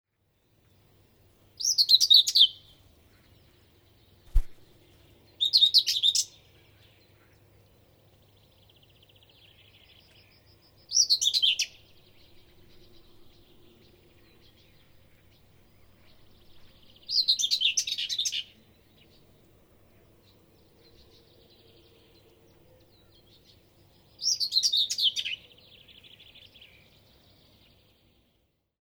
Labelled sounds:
Common Whitethroat (Curruca communis)
- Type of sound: song
- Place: Viraksaare, Paide Parish, Järva County, Estonia
- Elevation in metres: 70
- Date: 2014-06-22 05:30